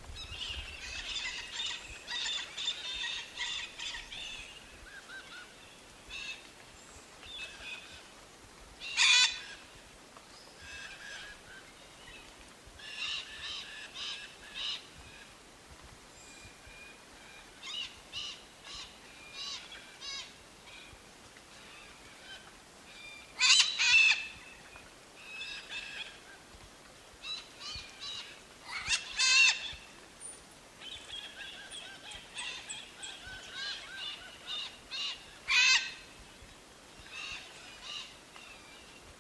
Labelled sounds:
Golden-plumed Parakeet (Leptosittaca branickii)
- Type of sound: call